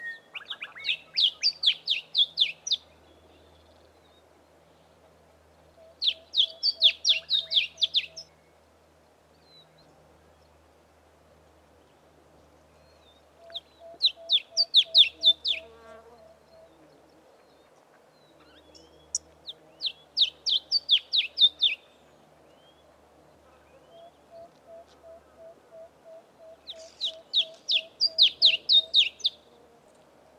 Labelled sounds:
Cape Bunting (Emberiza capensis)
- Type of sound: song
- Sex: male
- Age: adult
- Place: Makana Local Municipality (near Riebeek East), Western District, Eastern Cape, South Africa
- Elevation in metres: 600
- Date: 2021-02-07 09:30
- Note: Bird seen singing from the top of a bush on a calm morning in mid summer